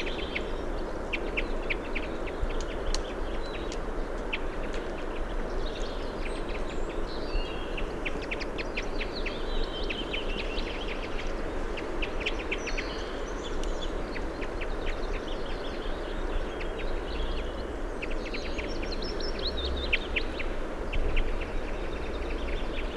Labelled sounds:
Parrot Crossbill (Loxia pytyopsittacus)
- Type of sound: call